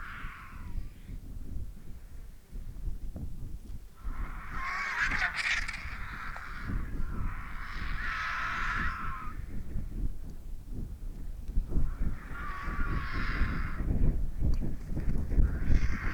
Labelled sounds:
Griffon Vulture (Gyps fulvus)
- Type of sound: call